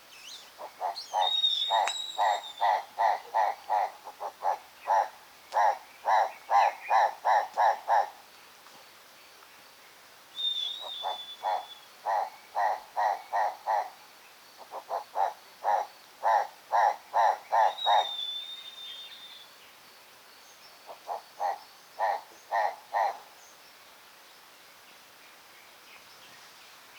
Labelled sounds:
Hartlaub's Turaco (Tauraco hartlaubi)
- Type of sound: song